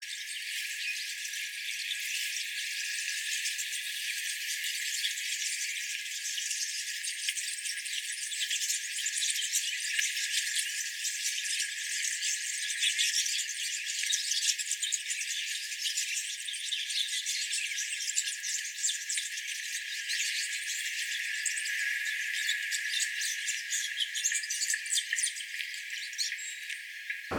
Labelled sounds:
Rosy Starling (Pastor roseus)
- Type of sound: call, song
- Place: Tashkent, Tashkent Province, Uzbekistan
- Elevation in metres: 440
- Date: 2014-05-06 14:00